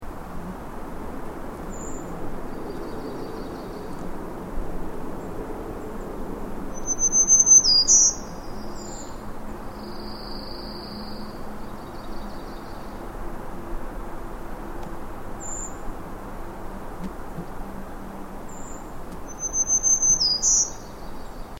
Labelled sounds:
Black-throated Green Warbler (Setophaga virens)
- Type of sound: song
- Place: Yale-Meyers Forest, Union, Tolland County, Connecticut, United States
- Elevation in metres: 240
- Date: 2014-05-02 12:00
- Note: Two birds, one close and one far, in hemlock forest. Natural recording